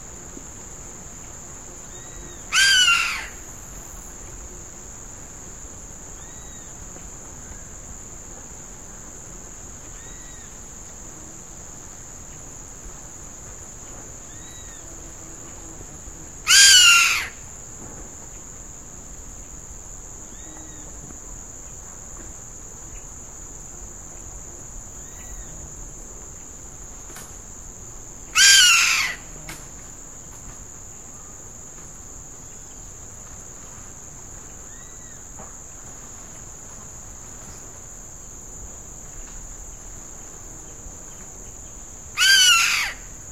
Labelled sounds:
Black Caracara (Daptrius ater)
- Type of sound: call